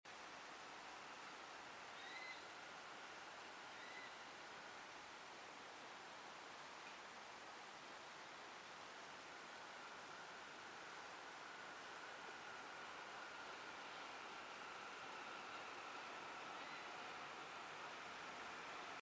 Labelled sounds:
Little Grebe (Tachybaptus ruficollis)
- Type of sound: nocturnal flight call
- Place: Great Britain (near London), Greater London, England, United Kingdom
- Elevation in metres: 70
- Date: 2021-02-26 22:35